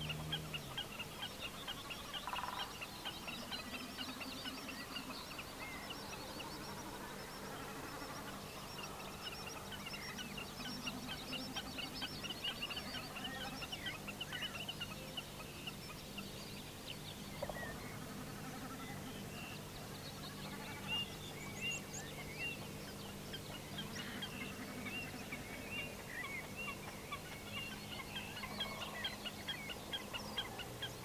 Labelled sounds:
Common Snipe (Gallinago gallinago)